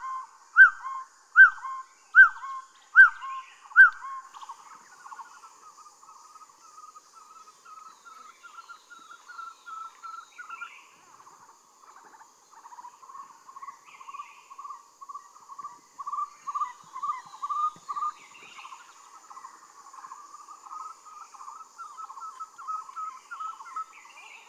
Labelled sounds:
White-cheeked Partridge (Arborophila atrogularis)
- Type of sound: song